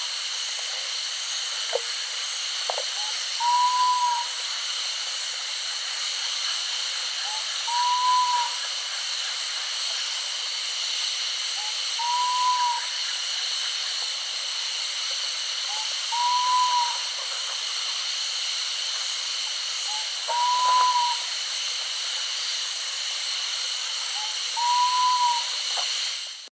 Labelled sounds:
Sapphire Quail-Dove (Geotrygon saphirina)
- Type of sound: song